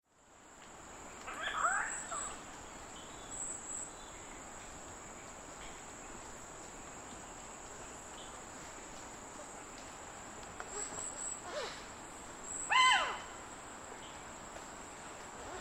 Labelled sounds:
Guianan Cock-of-the-rock (Rupicola rupicola)
- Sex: male
- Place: Boven Coppename, Sipaliwini, Suriname
- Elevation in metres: 130
- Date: 2014-02-28 13:00
- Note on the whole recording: Some wind